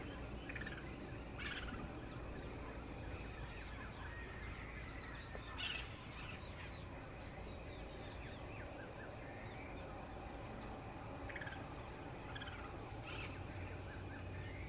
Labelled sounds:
Rusty-fronted Tody-Flycatcher (Poecilotriccus latirostris)
- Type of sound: song
- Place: Feijó, Acre - Gleba Afluente, Brazil
- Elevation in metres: 220
- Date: 2017-08-20 05:50